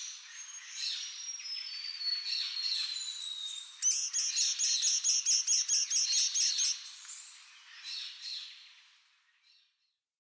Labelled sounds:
White-throated Hummingbird (Leucochloris albicollis)
- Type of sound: song